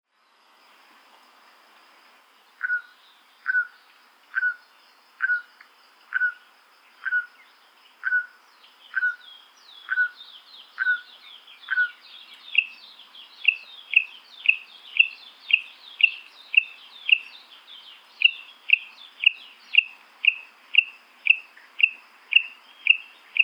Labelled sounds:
Pale Batis (Batis soror)
- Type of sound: call
- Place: Udekwa ranger station, Iringa, Tanzania
- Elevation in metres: 1200
- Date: 2011-10-28 11:03
- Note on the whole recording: Female and male calling while foraging in dry open woodland